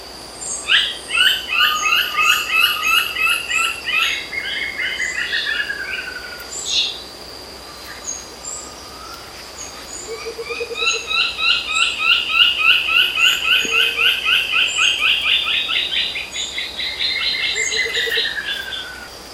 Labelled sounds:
Planalto Woodcreeper (Dendrocolaptes platyrostris)
- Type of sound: song
- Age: adult
- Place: Taquaral de Goiás, Taquaral de Goiás, Goiás, Brazil
- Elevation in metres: 750
- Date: 2022-01-05 5:43